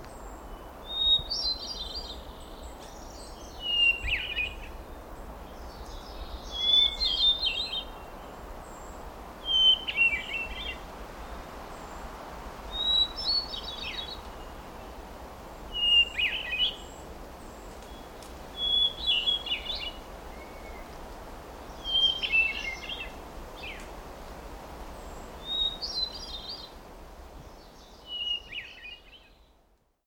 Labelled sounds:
Hermit Thrush (Catharus guttatus)
- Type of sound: song